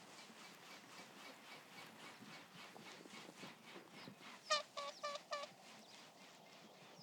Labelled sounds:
Whooper Swan (Cygnus cygnus)
- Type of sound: flight call
- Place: Backa Våtmark, Falun, Sweden
- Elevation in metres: 120
- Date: 2019-05-21 04:36
- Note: Two birds passing by